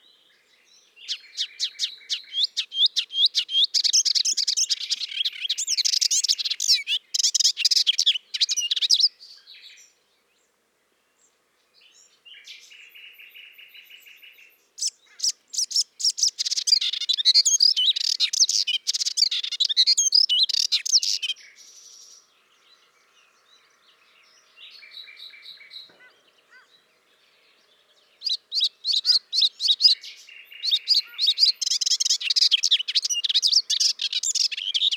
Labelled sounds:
Melodious Warbler (Hippolais polyglotta)
- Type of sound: song